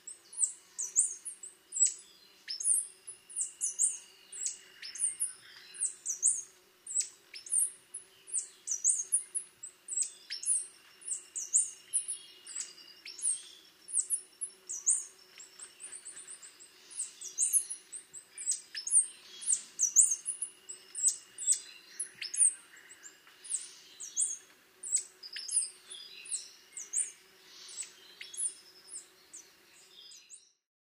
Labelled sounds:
Perija Brushfinch (Arremon perijanus)
- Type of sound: song